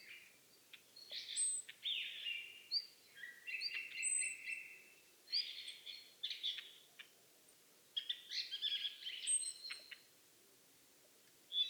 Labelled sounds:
Goldcrest (Regulus regulus)
- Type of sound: call